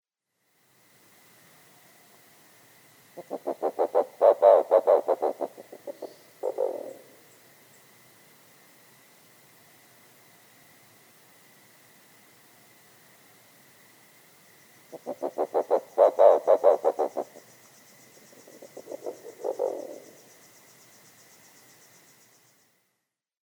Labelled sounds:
Rusty-barred Owl (Strix hylophila)
- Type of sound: call, song
- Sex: female, male
- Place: Capim-azul- São José dos Campos-São Paulo, Brazil
- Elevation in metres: 1500
- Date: 2011-06-05 19:00